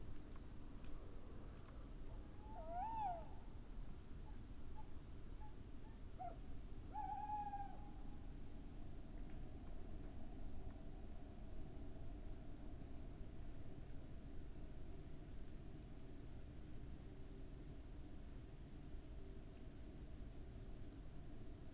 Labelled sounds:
Tawny Owl (Strix aluco)
- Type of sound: call
- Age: adult
- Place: Ryedale District, (near Helperthorpe), North Yorkshire, England, United Kingdom
- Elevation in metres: 90
- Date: 2020-10-18 06:25